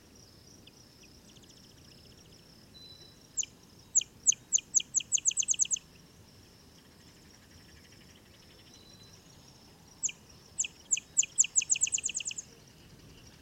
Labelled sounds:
Rufous-winged Sparrow (Peucaea carpalis)
- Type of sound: song
- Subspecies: carpalis
- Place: Tubac, Santa Cruz County, Arizona, United States
- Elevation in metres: 1300
- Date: 2019-07-27 13:05